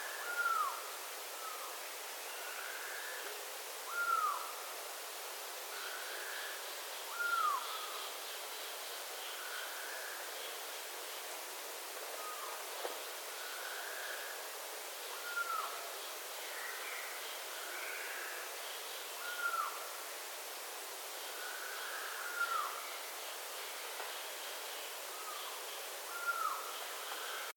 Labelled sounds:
Bar-tailed Trogon (Apaloderma vittatum)
- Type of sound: call
- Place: Dibililo camp, Mafwemiro forest, Mpwapwa, Dodoma Region, Tanzania
- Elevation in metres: 1972
- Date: 2019-06-06 18:06